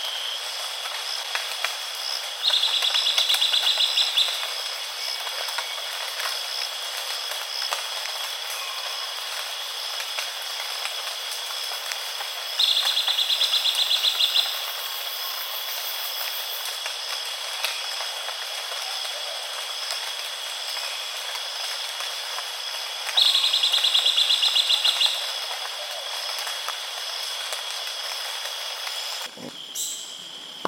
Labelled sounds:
Chestnut-belted Gnateater (Conopophaga aurita)
- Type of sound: call, song
- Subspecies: pallida
- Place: Portel, Portel, Pará, Brazil
- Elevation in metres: 10
- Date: 2015-04-25 07:00